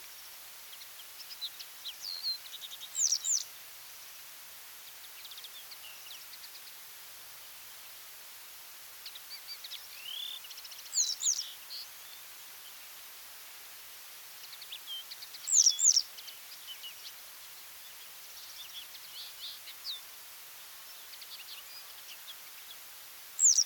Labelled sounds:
Western Yellow Wagtail (Motacilla flava)
- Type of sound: song
- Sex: male
- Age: adult
- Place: Mala Mlaka, City of Zagreb, Croatia
- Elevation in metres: 110
- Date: 2022-04-15 10:48
- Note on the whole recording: Bird singing from a perch